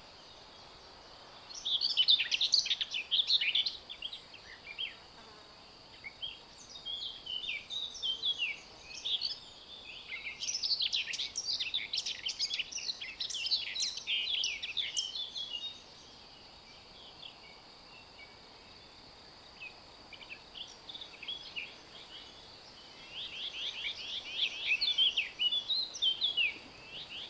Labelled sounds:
Common Whitethroat (Curruca communis)